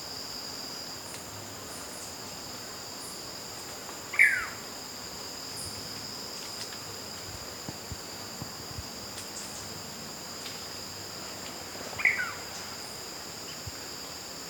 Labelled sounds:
Yungas Manakin (Chiroxiphia boliviana)
- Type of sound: call